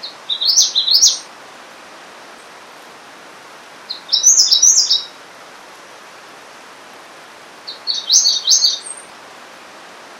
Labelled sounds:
Alström's Warbler (Phylloscopus soror)
- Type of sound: song